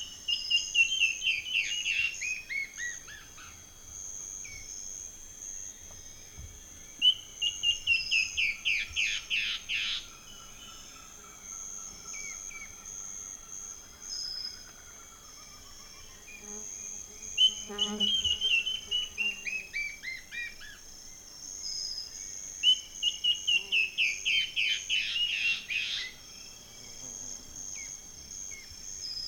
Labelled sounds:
Imeri Warbling Antbird (Hypocnemis flavescens)